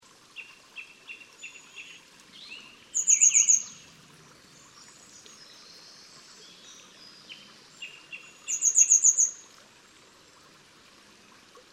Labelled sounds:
Grey Wagtail (Motacilla cinerea)
- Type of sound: song
- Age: adult
- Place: Abrera, El Baix Llobregat, Catalunya, Spain
- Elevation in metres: 100
- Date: 2022-05-08 09:00